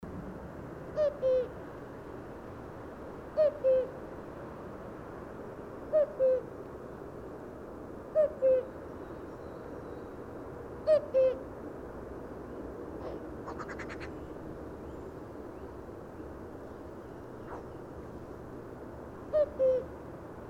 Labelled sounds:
Common Cuckoo (Cuculus canorus)
- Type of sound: call, song
- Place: Coll del Bruc, Anoia, Catalunya, Spain
- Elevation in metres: 650
- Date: 2018-04-12 09:30
- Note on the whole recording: song and call 0:13